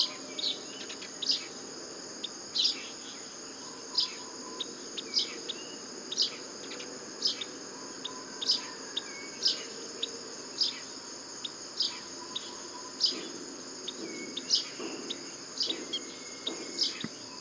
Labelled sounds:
Eurasian Tree Sparrow (Passer montanus)
- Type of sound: call